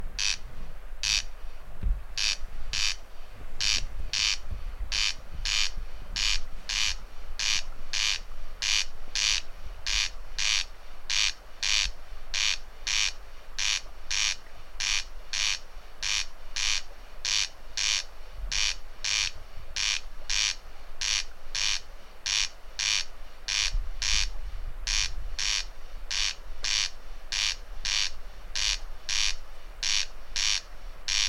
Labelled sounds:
Corn Crake (Crex crex)
- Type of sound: song
- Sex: male
- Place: Gmina Komańcza (near Darow), sanocki, Województwo podkarpackie, Poland
- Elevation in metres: 420
- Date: 2018-05-29 0:20